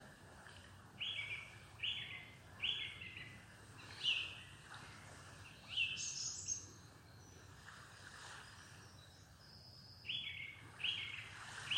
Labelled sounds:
Song Thrush (Turdus philomelos)
- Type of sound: song
- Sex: male
- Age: adult
- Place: Stockholm, Stockholm Municipality, Stockholms län, Sweden
- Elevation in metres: 20
- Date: 2020-07-18 14:00